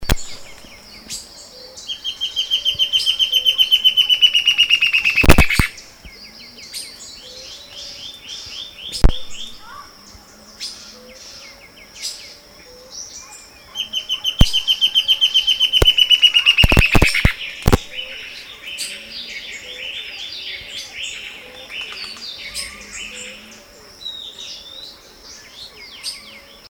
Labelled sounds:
White-browed Antbird (Myrmoborus leucophrys)
- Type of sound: song
- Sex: male
- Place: Puerto Lopez, Meta, Colombia
- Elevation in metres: 170
- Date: 2013-03-05 07:30